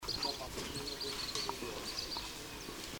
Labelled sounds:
Asian Palm Swift (Cypsiurus balasiensis)
- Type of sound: call
- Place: am India shoolpaneshwar wild life sanctuary
- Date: 2012-03-09 10:00